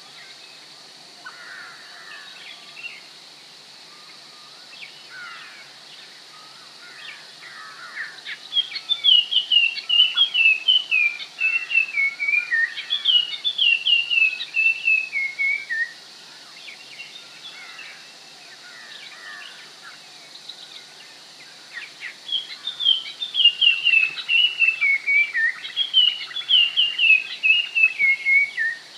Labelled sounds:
Puff-throated Babbler (Pellorneum ruficeps)
- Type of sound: song